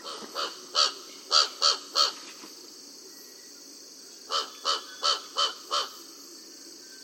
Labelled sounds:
Long-billed Crow (Corvus validus)
- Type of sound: call
- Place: Primary hill forest, East Morotai, Morotai Island, North Maluku, Indonesia
- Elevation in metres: 450
- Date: 2017-07-13 08:00